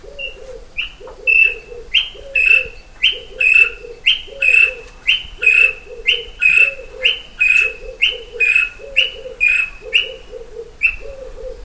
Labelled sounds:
Greater Honeyguide (Indicator indicator)
- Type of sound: call
- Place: Somerset East, Western District, Eastern Cape, South Africa
- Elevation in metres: 600
- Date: 2017-05-26 12:00